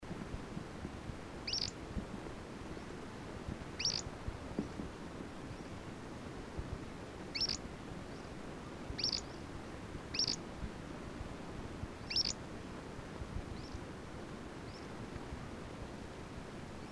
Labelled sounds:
Tufted Tit-Tyrant (Anairetes parulus)
- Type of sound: dawn song
- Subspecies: aequatorialis
- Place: Carchi: Páramo El Angel near turnoff to Aguas Hediondas, Ecuador
- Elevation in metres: 3400
- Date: 1990-11-15